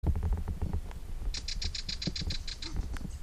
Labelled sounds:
Sardinian Warbler (Curruca melanocephala)
- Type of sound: call
- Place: lora del río, sevilla, andalucía, Spain
- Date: 2014-01-17